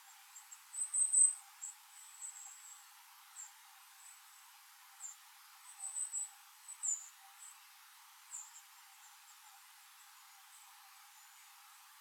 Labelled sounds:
Long-tailed Tit (Aegithalos caudatus)
- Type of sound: call